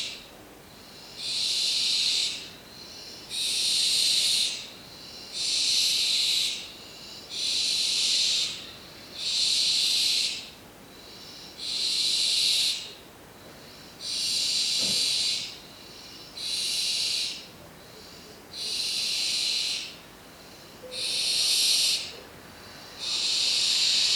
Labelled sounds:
Western Barn Owl (Tyto alba)